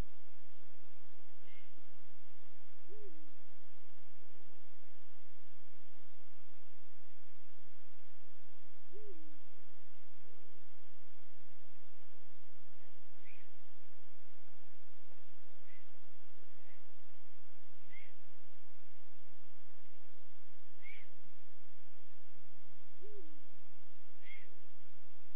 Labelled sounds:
Eurasian Eagle-Owl (Bubo bubo)